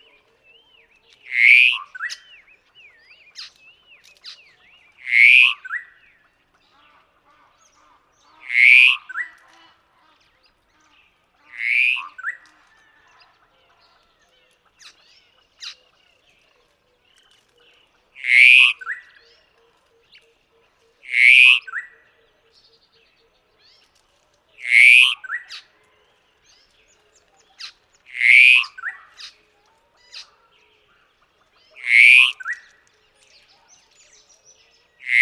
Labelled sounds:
Slate-colored Boubou (Laniarius funebris)